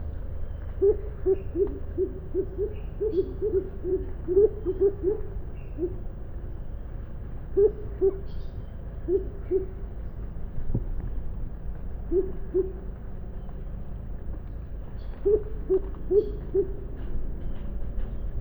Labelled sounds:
Lesson's Motmot (Momotus lessonii)
- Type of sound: song
- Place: Plan de San Luis, Matías Romero Avendaño Municipality, Oaxaca, Mexico
- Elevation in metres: 60
- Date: 2023-11-12 08:38